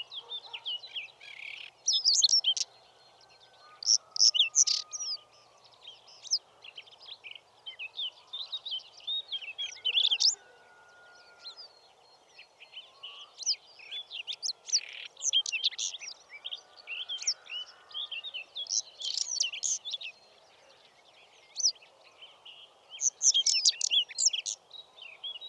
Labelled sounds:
Whinchat (Saxicola rubetra)
- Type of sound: song